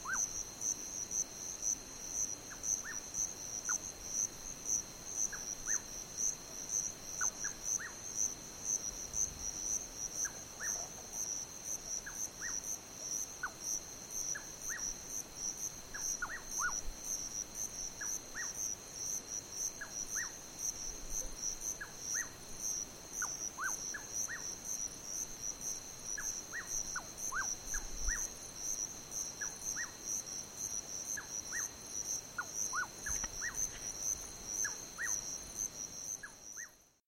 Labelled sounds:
Freckled Nightjar (Caprimulgus tristigma)
- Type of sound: song